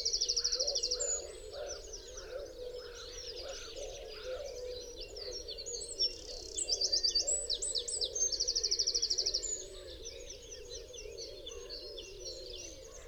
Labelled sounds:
Eurasian Wren (Troglodytes troglodytes)
- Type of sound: song